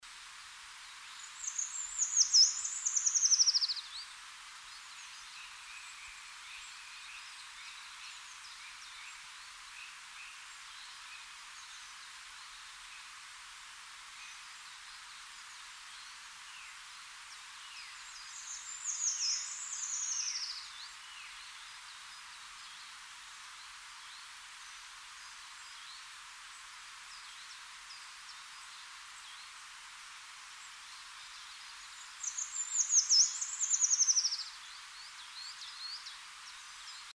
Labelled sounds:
Eurasian Treecreeper (Certhia familiaris)
- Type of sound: song
- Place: Meadow Nannhofen, Oberbayern, Bayern, Germany
- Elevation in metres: 550
- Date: 2017-04-29 18:30